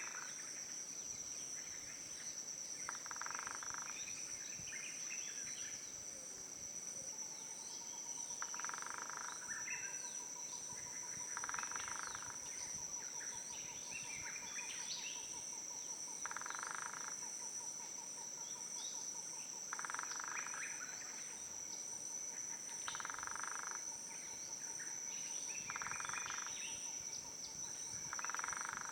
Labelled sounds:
Gabon Woodpecker (Dendropicos gabonensis)